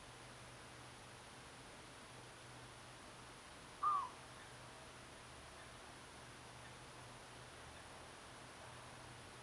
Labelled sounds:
Eurasian Bittern (Botaurus stellaris)
- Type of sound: nocturnal flight call
- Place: Bodegraven, Bodegraven-Reeuwijk, Zuid-Holland, Netherlands
- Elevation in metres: 0
- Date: 2020-04-13 22:30